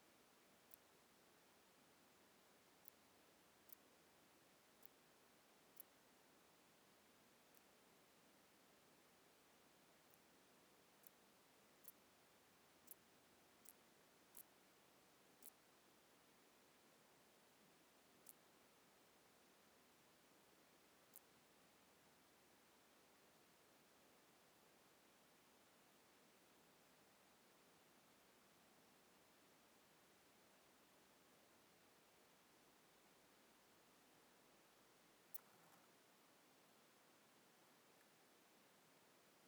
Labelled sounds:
Sierra Nevadan Pygmy Wart-biter (Ctenodecticus major)
- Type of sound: calling song